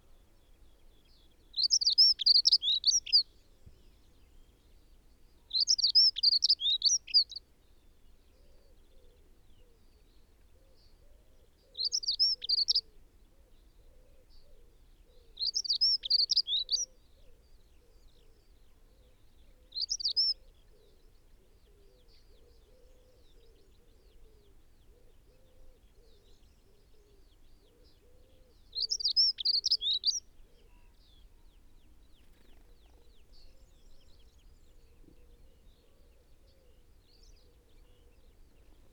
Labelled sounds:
Dunnock (Prunella modularis)
- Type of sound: song